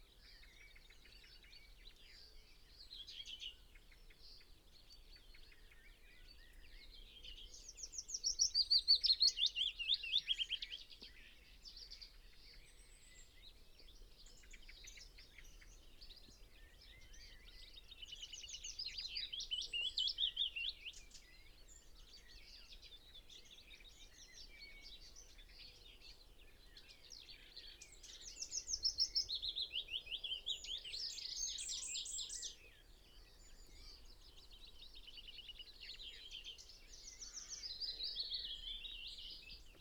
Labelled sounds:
Willow Warbler (Phylloscopus trochilus)
- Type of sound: song